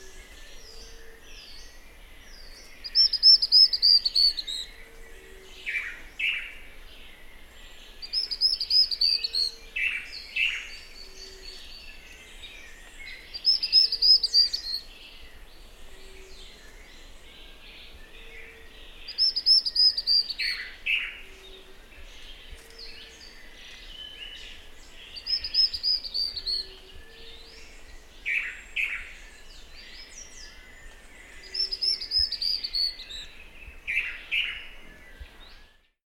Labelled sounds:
Squamate Antbird (Myrmoderus squamosus)
- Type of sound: song